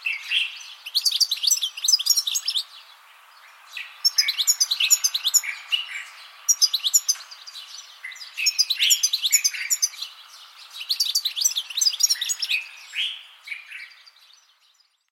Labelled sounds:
European Goldfinch (Carduelis carduelis)
- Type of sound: song